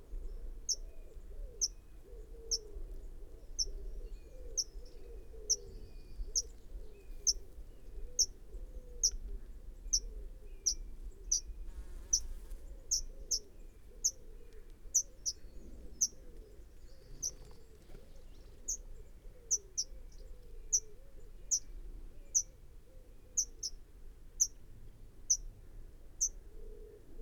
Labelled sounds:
Yellowhammer (Emberiza citrinella)
- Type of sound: call